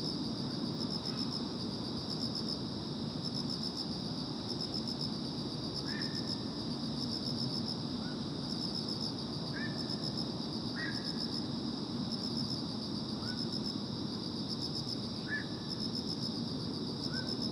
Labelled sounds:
Black-crowned Night Heron (Nycticorax nycticorax)